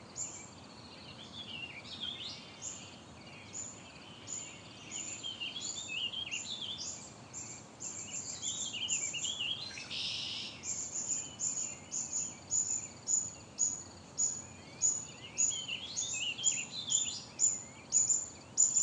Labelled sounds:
Warbling Vireo (Vireo gilvus)
- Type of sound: song